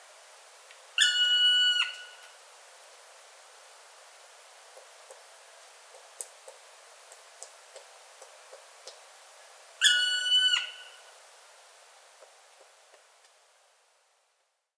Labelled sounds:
Black Woodpecker (Dryocopus martius)
- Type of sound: call
- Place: Grünenbergpass, Bern, Switzerland
- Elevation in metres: 1600
- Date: 2022-09-21 08:30